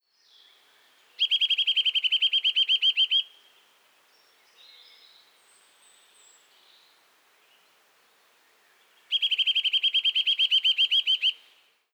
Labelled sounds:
Eurasian Nuthatch (Sitta europaea)
- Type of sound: song
- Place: Väänikvere, Tartu, Tartu County, Estonia
- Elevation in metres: 60
- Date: 2022-04-13 07:30